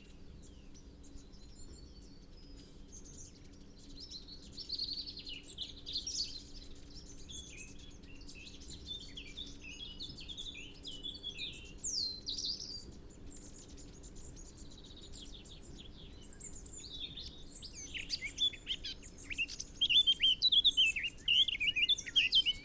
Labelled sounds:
Long-tailed Tit (Aegithalos caudatus)